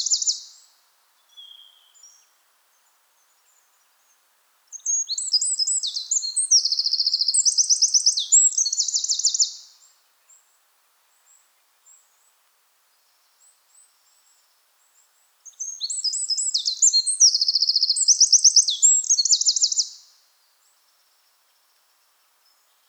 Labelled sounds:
Eurasian Wren (Troglodytes troglodytes)
- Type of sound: song